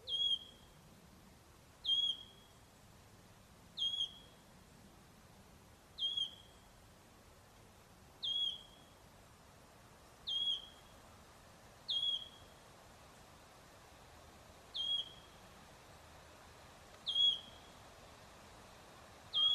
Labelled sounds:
Wood Warbler (Phylloscopus sibilatrix)
- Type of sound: call